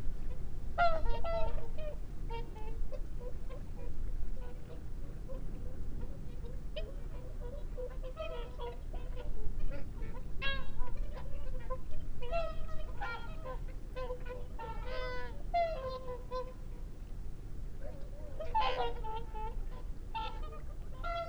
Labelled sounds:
Whooper Swan (Cygnus cygnus)